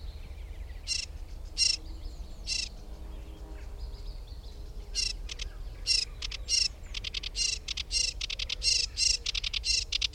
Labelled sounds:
Sedge Warbler (Acrocephalus schoenobaenus)
- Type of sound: song